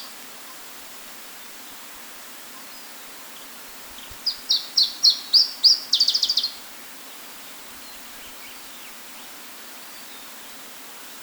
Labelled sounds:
Iberian Chiffchaff (Phylloscopus ibericus)
- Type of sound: song